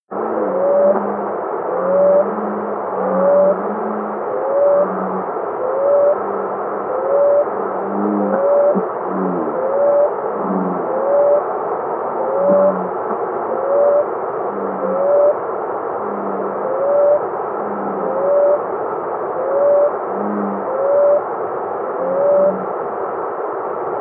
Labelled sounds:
Common Ground Dove (Columbina passerina)
- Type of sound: song
- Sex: male
- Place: Cibola Valley, La Paz County, Arizona, United States
- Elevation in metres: 70
- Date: 2015-04-14 07:30
- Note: Amplification, low and high pass filters used in Audacity. Same individual as XC283284